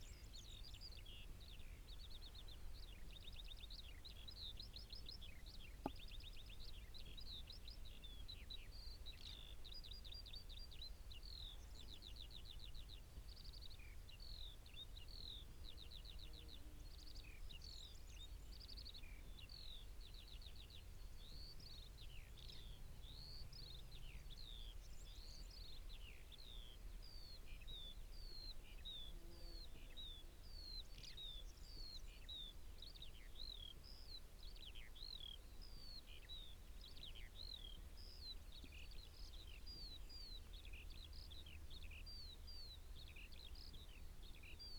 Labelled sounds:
Eurasian Skylark (Alauda arvensis)
- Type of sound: song